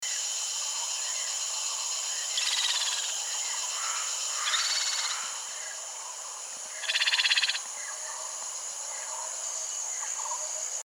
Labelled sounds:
Rufous-bellied Swallow (Cecropis badia)
- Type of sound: trills
- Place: Base of Old road to Fraser's Hill. The Gap, Pahang, Malaysia
- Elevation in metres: 900
- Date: 2016-08-29 18:20